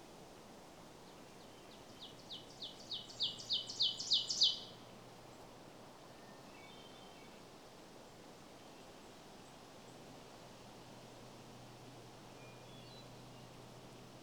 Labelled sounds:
Ovenbird (Seiurus aurocapilla)
- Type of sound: song